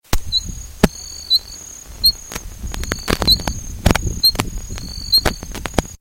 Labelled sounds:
Dwarf Tinamou (Taoniscus nanus)
- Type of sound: call
- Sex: male
- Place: Ribeirão Cristal, Cristalina-Goiás, Brazil
- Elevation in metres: 900
- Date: 2013-11-25 06:30
- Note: Dia de muita chuva.Três filhotes foram encontrados agachados separados dos pais e o macho avançava de asas abertas sobre o capim baixo na intenção de nos intimidar e em seguida desaparecia e logo após vocalizava chamando pelos filhotes. (Presença do Artista Plástico e fotógrafo Marcos Lobo)